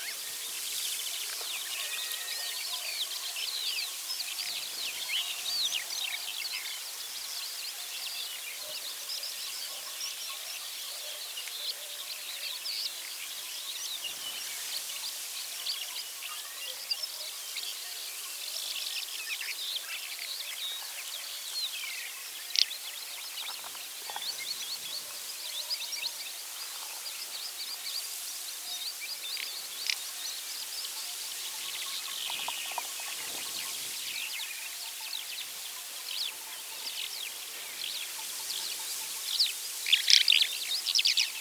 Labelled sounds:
Little Bustard (Tetrax tetrax)
- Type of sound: song